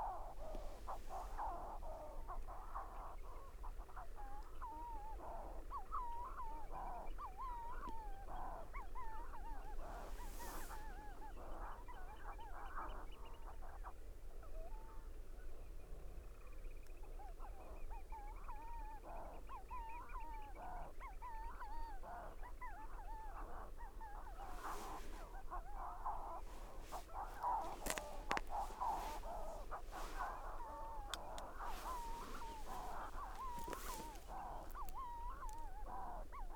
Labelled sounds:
Manx Shearwater (Puffinus puffinus)
- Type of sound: song